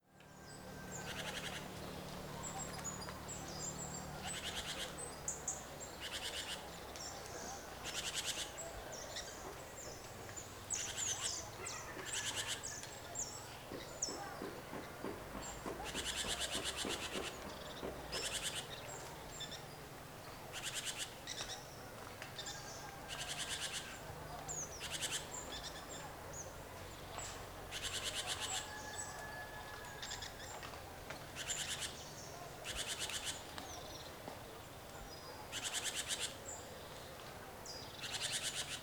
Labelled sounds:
Great Tit (Parus major)
- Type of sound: call
- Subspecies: excelsus
- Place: Centre de Camping, Ain Soltane, Ghardimaou, Gouvernorat de Jendouba, Tunisia
- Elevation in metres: 750
- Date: 2015-11-13 07:40
- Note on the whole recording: Calls from a small group